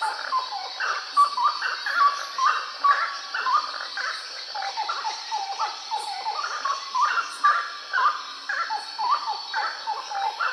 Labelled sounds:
Grey-cowled Wood Rail (Aramides cajaneus)
- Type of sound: song